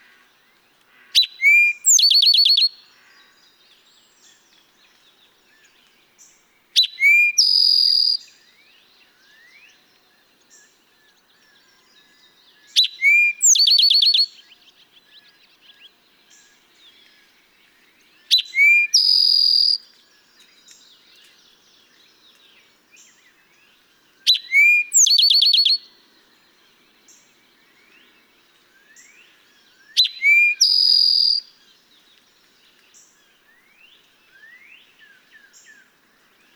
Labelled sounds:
Eastern Towhee (Pipilo erythrophthalmus)
- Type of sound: dawn song